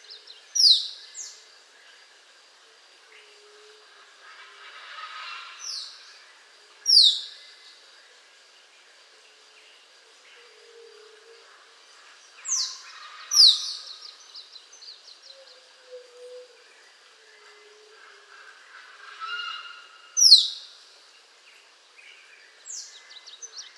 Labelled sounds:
Rose-throated Becard (Pachyramphus aglaiae)
- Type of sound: call